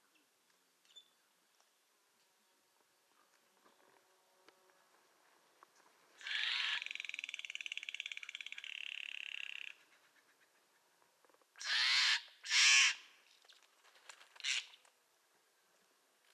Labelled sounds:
Steller's Jay (Cyanocitta stelleri)
- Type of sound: call